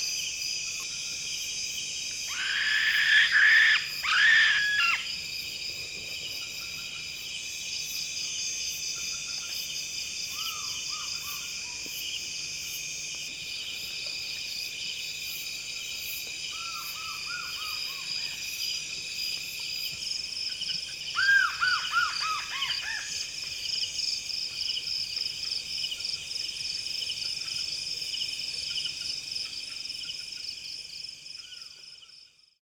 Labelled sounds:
Moluccan Owlet-nightjar (Aegotheles crinifrons)